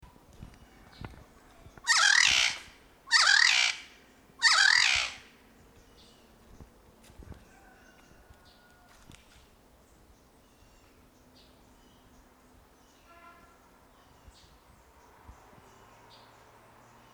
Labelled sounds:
Cuban Crow (Corvus nasicus)
- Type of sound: call
- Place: Playa Larga, Cienaga de Zapata, Matanzas, Cuba
- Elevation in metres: 10
- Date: 2018-01-09 06:00